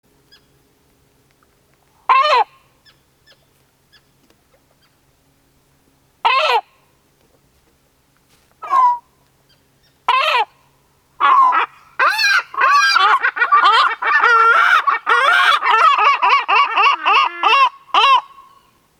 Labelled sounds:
Caspian Gull (Larus cachinnans)
- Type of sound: begging call, call, duet
- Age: adult, juvenile
- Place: Vorotynsky District, Nizhny Novgorod Oblast, Russian Federation
- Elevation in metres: 60
- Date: 2020-08-02 18:30